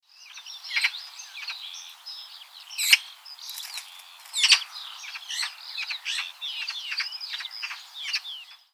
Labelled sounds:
Eurasian Magpie (Pica pica)
- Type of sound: call
- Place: Germany Badra, Kyffhaeuser, Thueringen, Germany
- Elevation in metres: 230
- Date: 2008-05-31